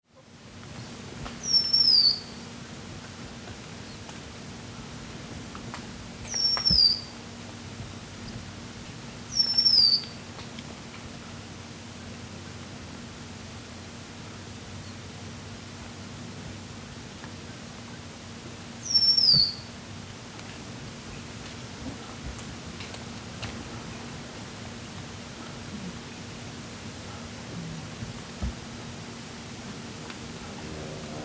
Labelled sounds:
Band-winged Nightjar (Systellura longirostris)
- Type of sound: song
- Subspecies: ruficervix
- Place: Bolívar: 10 km NW Salinas, Ecuador
- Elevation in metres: 3200
- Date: 1995-02-04 5:55